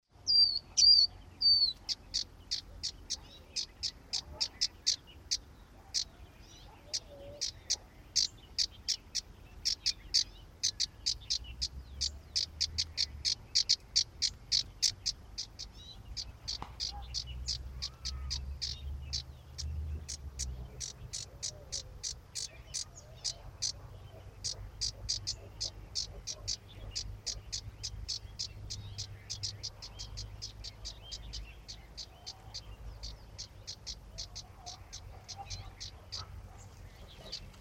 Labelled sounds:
Aberrant Bush Warbler (Horornis flavolivaceus)
- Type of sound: call
- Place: Chaafi, Nainital, Uttarakhand, India
- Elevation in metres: 1300
- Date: 2016-12-01 08:37